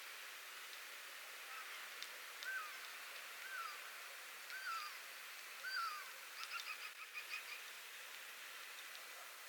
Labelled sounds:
Great Spotted Cuckoo (Clamator glandarius)
- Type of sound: nocturnal flight call
- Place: Plaça Vila VNG - Catalunya, Spain
- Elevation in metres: 20
- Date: 2022-03-05 02:35